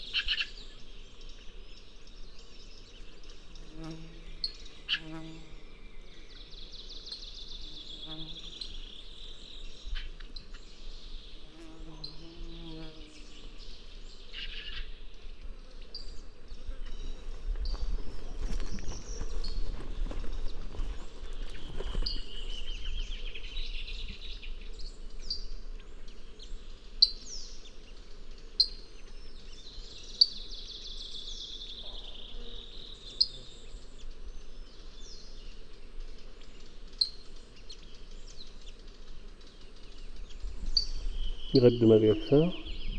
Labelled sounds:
Madagascar Grebe (Tachybaptus pelzelnii)
- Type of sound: alarm call